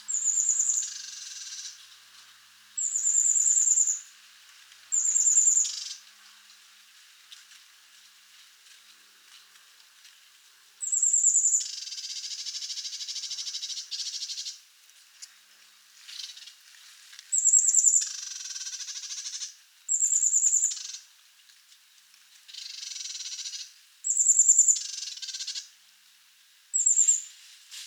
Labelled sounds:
Bridled Titmouse (Baeolophus wollweberi)
- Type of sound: call